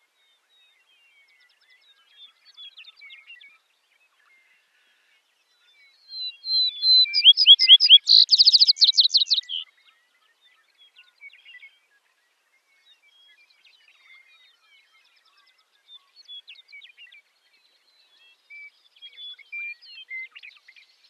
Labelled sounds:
Vesper Sparrow (Pooecetes gramineus)
- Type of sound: song